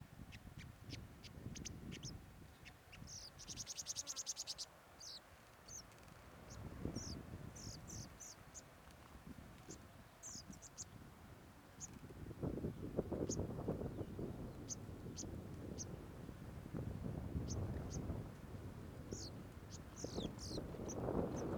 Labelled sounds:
Purple Sunbird (Cinnyris asiaticus)
- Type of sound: call
- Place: Alkwifriah, Al-Ahsa, Eastern Province, Saudi Arabia
- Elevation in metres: 70
- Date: 2021-12-03 09:00